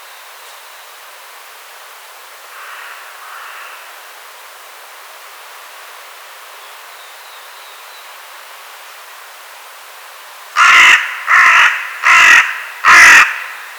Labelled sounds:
Carrion Crow (Corvus corone)
- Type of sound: call